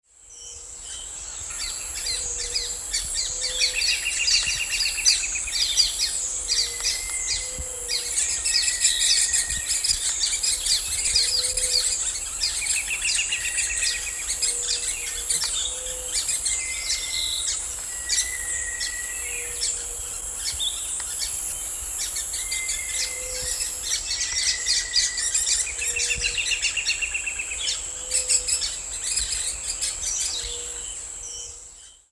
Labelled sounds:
Red-rumped Woodpecker (Veniliornis kirkii)
- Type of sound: call, calls of a group
- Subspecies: cecilii
- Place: Esmeraldas: Playa de Oro, village and vicinity, Río Santiago, Ecuador
- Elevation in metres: 60